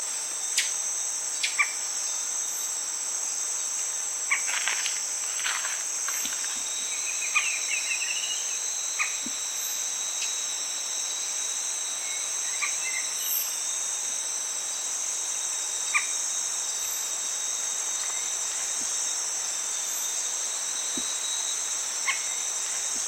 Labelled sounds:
Pompadour Cotinga (Xipholena punicea)
- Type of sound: call
- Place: Roura, Montagne des Chevaux, French Guiana
- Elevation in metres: 110
- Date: 2019-02-16 17:00